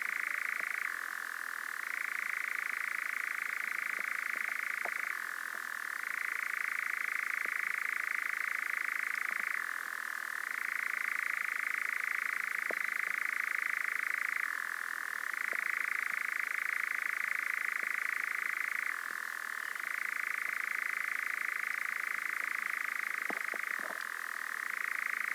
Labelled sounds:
European Nightjar (Caprimulgus europaeus)